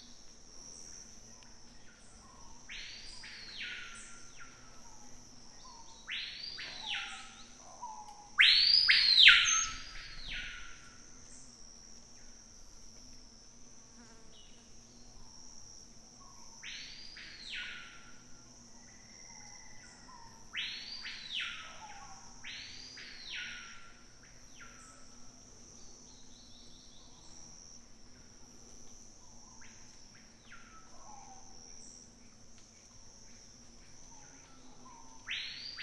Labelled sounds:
Screaming Piha (Lipaugus vociferans)
- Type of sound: song